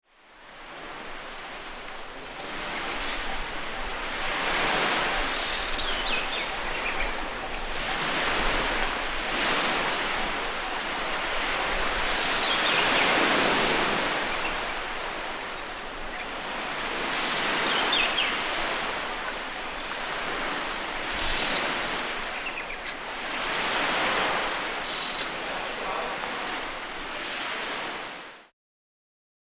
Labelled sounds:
Cerulean Kingfisher (Alcedo coerulescens)
- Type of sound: alarm call
- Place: Indonesia Baluran National Park, Java, Indonesia
- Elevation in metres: 0